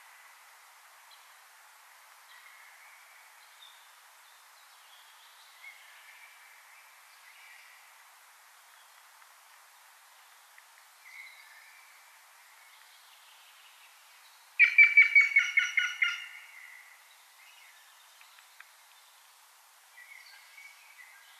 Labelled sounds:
Grey-headed Woodpecker (Picus canus)